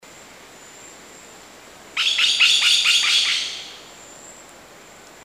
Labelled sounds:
Dusky Parrot (Pionus fuscus)
- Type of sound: song
- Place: Almeirim/Pará, Brazil
- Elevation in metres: 80
- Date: 2011-08-04 08:30